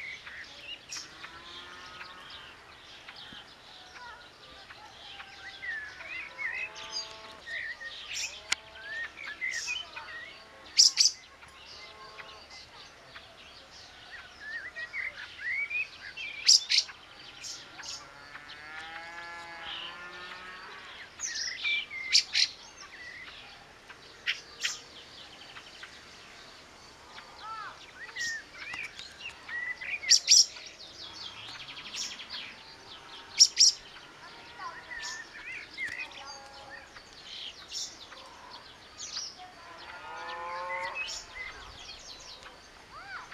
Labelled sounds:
Fieldfare (Turdus pilaris)
- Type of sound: call